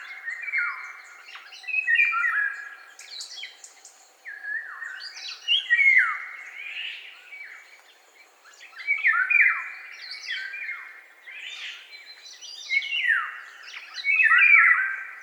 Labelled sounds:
Eurasian Golden Oriole (Oriolus oriolus)